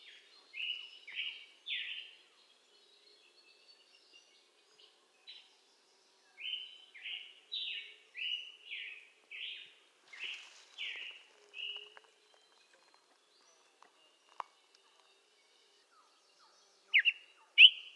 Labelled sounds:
Hepatic Tanager (Piranga hepatica)